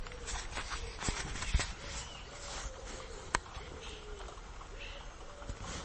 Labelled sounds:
Common Wood Pigeon (Columba palumbus)
- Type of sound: song
- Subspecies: palumbus
- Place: Gmina Kęty (near Kęty), Powiat oświęcimski, Małopolskie, Poland
- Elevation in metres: 280
- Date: 2022-04-01 13:55